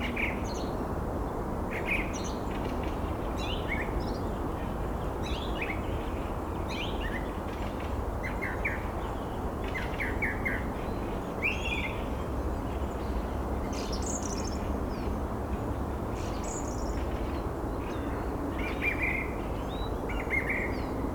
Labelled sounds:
Song Thrush (Turdus philomelos)
- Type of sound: song